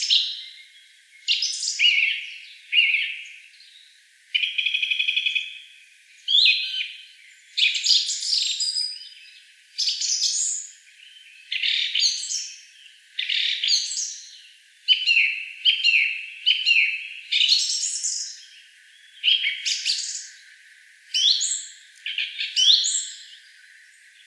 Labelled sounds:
Song Thrush (Turdus philomelos)
- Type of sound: song